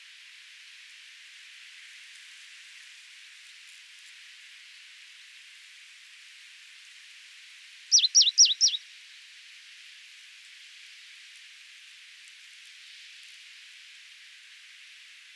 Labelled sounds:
Dusky Warbler (Phylloscopus fuscatus)
- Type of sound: song